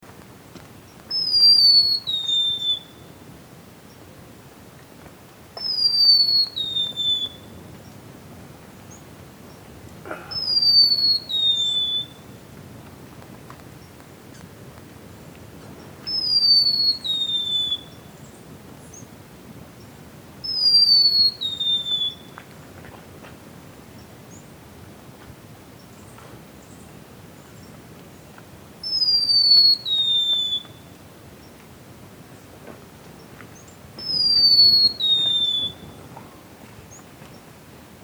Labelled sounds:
Buff-breasted Mountain Tanager (Dubusia taeniata)
- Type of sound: song
- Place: La Eme, Urrao, Antioquia, Colombia
- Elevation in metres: 2700
- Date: 2014-03-07 07:30